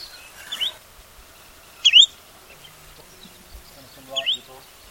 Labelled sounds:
Spotted Redshank (Tringa erythropus)
- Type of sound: flight call
- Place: Bakan, Pursat, Cambodia
- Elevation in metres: 20
- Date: 2015-02-11 08:30